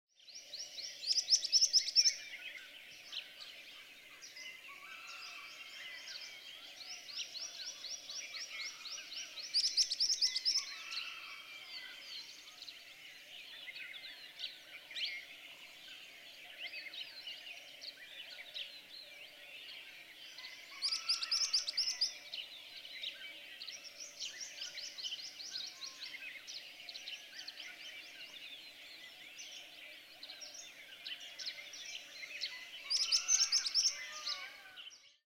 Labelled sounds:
Bar-winged Flycatcher-shrike (Hemipus picatus)
- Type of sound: song
- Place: Road west of Ramnagar, Uttarakhand, India
- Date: 2019-04-10 06:00